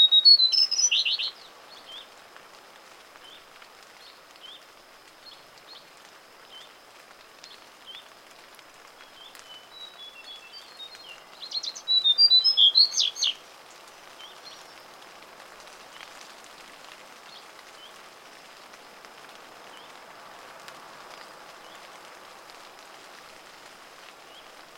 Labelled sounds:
Lesser Shortwing (Brachypteryx leucophris)
- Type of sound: song